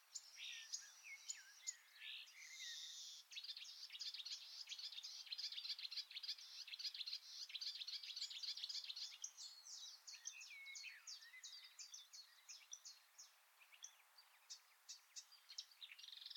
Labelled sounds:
Marsh Warbler (Acrocephalus palustris)
- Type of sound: song